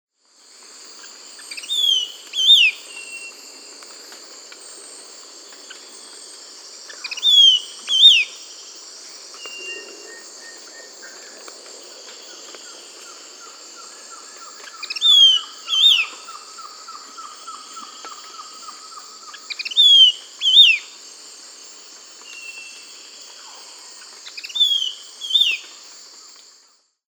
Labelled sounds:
Ringed Antpipit (Corythopis torquatus)
- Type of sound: song
- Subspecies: sarayacuensis
- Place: Yasuní Research Station, Parque Nacional Yasuní, Orellana, Ecuador
- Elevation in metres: 280
- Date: 2011-01-07 9:30